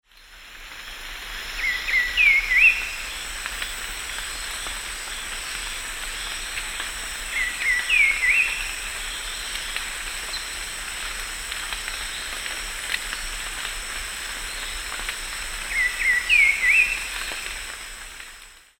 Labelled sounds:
Slate-colored Grosbeak (Saltator grossus)
- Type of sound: song
- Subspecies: saturatus
- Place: Esmeraldas: Corriente Grande, Río Chimbagal, Ecuador
- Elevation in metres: 130
- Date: 2001-04-22